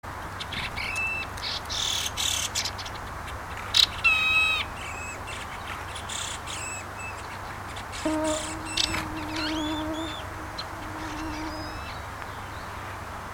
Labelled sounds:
Siberian Nuthatch (Sitta arctica)
- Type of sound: call
- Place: Momskiy Natsional'nyy Ulus, Sakha Republic, Russian Federation
- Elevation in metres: 340
- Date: 2021-06-20 06:30